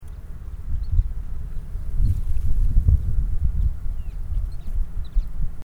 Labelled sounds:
Little Stint (Calidris minuta)
- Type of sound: flight call
- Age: juvenile
- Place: Pier (near Virkie), Shetland Islands, Scotland, United Kingdom
- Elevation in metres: 0
- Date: 2021-09-13 11:30
- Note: Four calls from two juveniles on pool